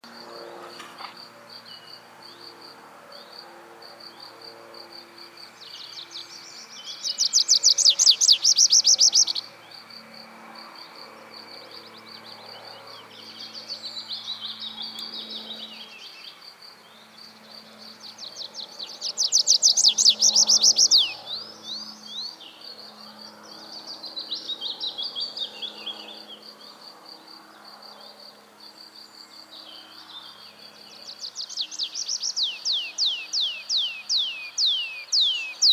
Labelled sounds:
Tree Pipit (Anthus trivialis)
- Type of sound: song
- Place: Wahner Heide, Hühnerbruch, Germany
- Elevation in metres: 110
- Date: 2019-06-02 11:13
- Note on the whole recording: Singing from top of a birch, except verse three which includes a flight display